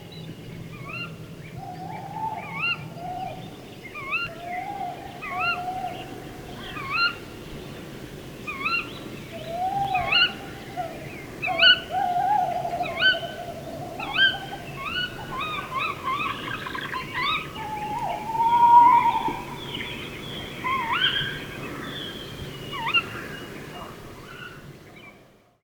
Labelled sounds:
Tawny Owl (Strix aluco)
- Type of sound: excited male song, female call
- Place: Chassey, Côte-d'Or, Bourgogne-Franche-Comté, France
- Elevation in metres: 380
- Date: 2020-03-28 23:40